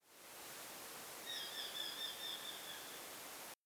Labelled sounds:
Eurasian Hobby (Falco subbuteo)
- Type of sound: song
- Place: Amersfoort, Amersfoort, Utrecht, Netherlands
- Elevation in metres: 30
- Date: 2019-07-24 04:44
- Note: on night recording in garden